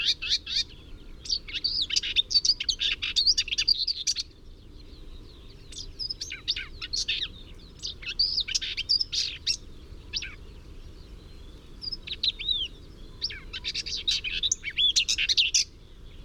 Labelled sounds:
Common Whitethroat (Curruca communis)
- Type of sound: song
- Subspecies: communis
- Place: Ryedale District (near Helperthorpe), North Yorkshire, England, United Kingdom
- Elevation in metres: 90
- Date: 2009-05-19